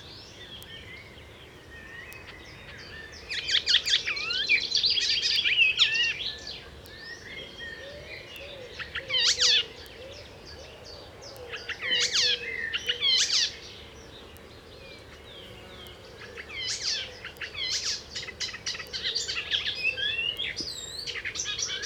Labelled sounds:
Icterine Warbler (Hippolais icterina)
- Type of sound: song